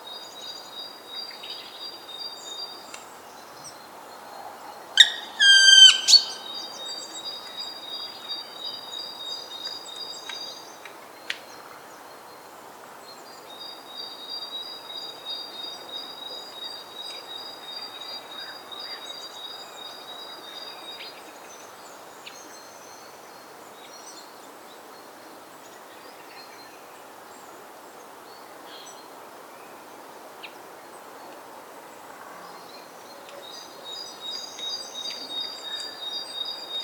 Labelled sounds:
Black Woodpecker (Dryocopus martius)
- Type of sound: call
- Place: Kalmthout, Antwerpen, Vlaanderen, Belgium
- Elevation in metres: 20
- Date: 2021-02-05 00:00